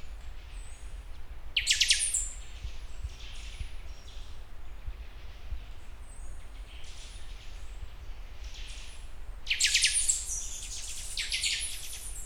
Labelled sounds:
Buffy-fronted Seedeater (Sporophila frontalis)
- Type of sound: song